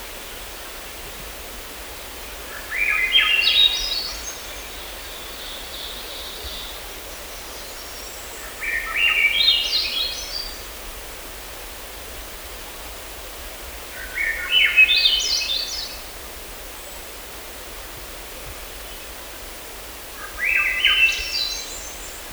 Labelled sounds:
Swainson's Thrush (Catharus ustulatus)
- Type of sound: song